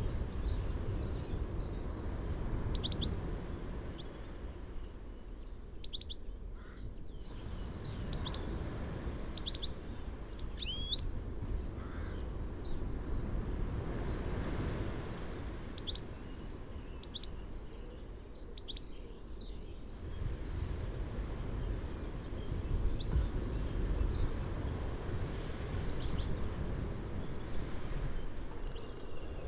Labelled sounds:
European Goldfinch (Carduelis carduelis)